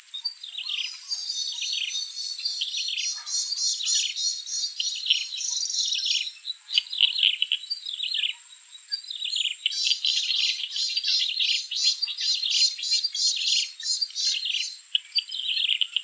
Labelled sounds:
Bronze-winged Jacana (Metopidius indicus)
- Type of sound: call
- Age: adult
- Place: Wat Chalo, Bang Kruai District, Nonthaburi, Thailand
- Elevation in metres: 0
- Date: 2024-01-16 15:44